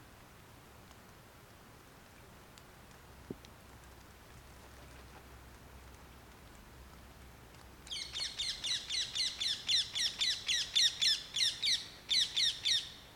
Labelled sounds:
Rose-ringed Parakeet (Psittacula krameri)